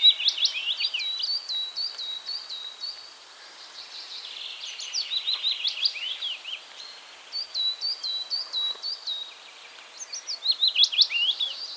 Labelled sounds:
Willow Warbler (Phylloscopus trochilus)
- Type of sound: song